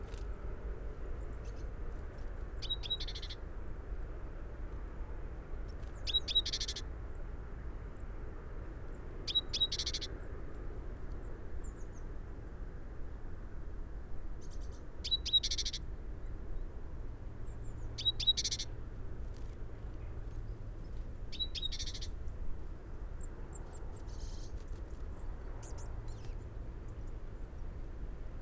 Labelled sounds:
Great Tit (Parus major)
- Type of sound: call
- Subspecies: newtoni
- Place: Ryedale District, (near Helperthorpe), North Yorkshire, England, United Kingdom
- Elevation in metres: 80
- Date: 2020-01-30 08:13